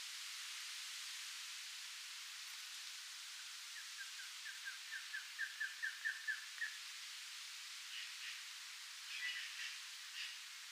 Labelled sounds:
Buff-throated Woodcreeper (Xiphorhynchus guttatus)